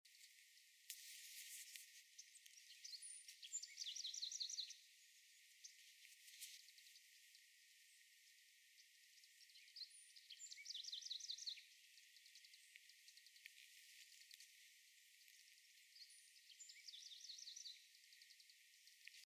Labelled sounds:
House Wren (Troglodytes aedon)
- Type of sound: song
- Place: Hidalgo, Michoacán, Mexico
- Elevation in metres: 2800
- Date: 2017-12-07 09:00
- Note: Audio recorded in conifer forest near the water, there were many warblers in the area